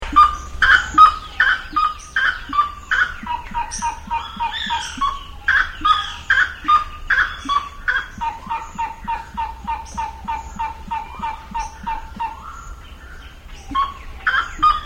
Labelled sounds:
Grey-cowled Wood Rail (Aramides cajaneus)
- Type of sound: song
- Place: Santa Rosa; at km 5 along road to Riberalta, Beni, Bolivia
- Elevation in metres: 200
- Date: 1998-02-23 10:02